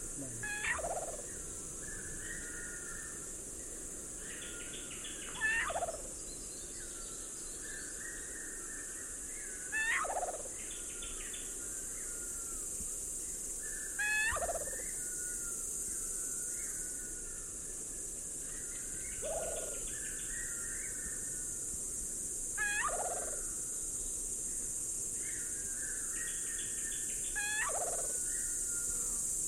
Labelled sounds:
Coquerel's Coua (Coua coquereli)
- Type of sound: call
- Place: Zombitse-Vohibasia National Park, Madagascar
- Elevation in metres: 800
- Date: 2017-11-28 17:30